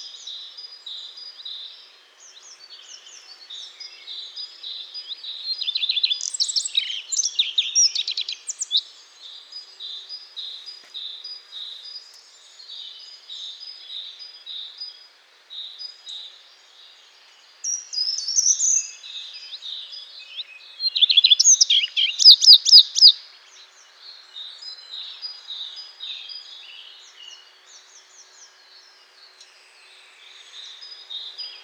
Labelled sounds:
Common Redstart (Phoenicurus phoenicurus)
- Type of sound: song